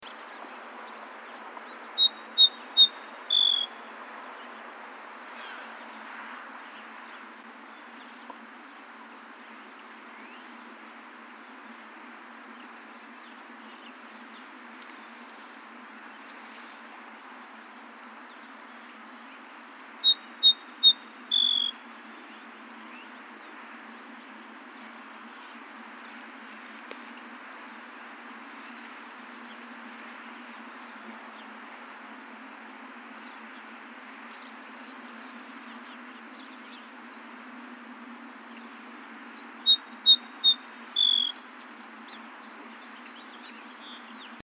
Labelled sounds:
Song Sparrow (Melospiza melodia)
- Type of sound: song
- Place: Morton Arboretum, DuPage County, Illinois, United States
- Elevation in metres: 220
- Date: 2017-04-01 11:06